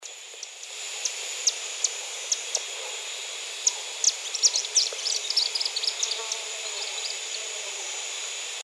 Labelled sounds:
Pale-rumped Swift (Chaetura egregia)
- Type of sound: call
- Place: Pousada Rio Azul, PA, Brazil
- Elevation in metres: 220
- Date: 2007-07-31 11:14